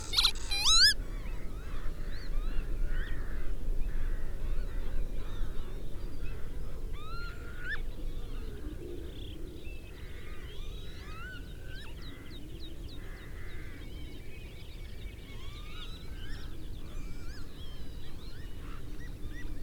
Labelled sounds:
Northern Lapwing (Vanellus vanellus)
- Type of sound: call, song
- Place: Argyll and Bute, Scotland, United Kingdom
- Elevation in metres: 0
- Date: 2015-05-23 05:48
- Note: Lapwing song ... calls ... not filtered ... parabolic ... background noise